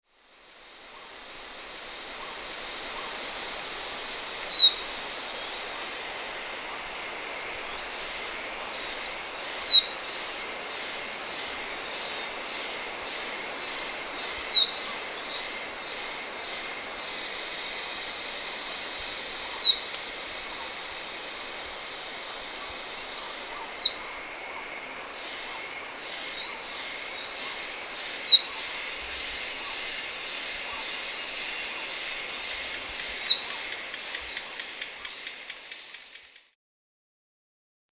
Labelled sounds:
Blue-winged Minla (Actinodura cyanouroptera)
- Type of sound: song
- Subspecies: wingatei
- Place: Mount Fansipan, Vietnam
- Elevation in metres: 2300